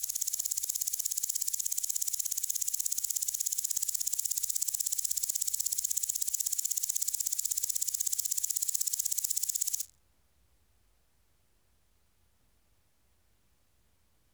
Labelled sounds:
Common Green Grasshopper (Omocestus viridulus)
- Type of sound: courtship song